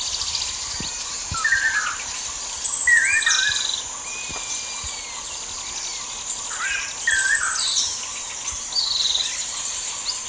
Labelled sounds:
Lance-tailed Manakin (Chiroxiphia lanceolata)
- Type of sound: song
- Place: Cumboto area, Aragua, Venezuela
- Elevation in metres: 200
- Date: 1993-03-19
- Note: ID certainty 100%. (Archiv. tape 3 side B track 21 seq. A)